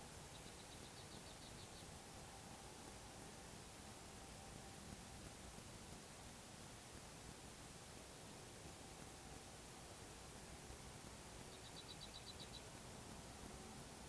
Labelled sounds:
Lesser Whitethroat (Curruca curruca)
- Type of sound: nocturnal flight call
- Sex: male
- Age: adult
- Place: Great Britain Sheffield, South Yorkshire, England, United Kingdom
- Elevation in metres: 70
- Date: 2020-04-24 03:06
- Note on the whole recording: snatches of song as bird migrated over suburban garden